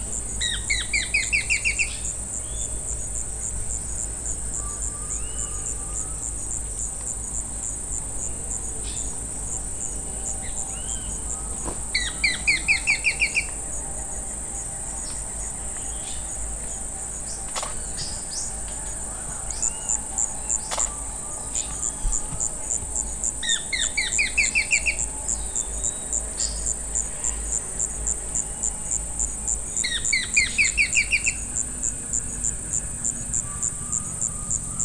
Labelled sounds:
Johannes's Tody-Tyrant (Hemitriccus iohannis)
- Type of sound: song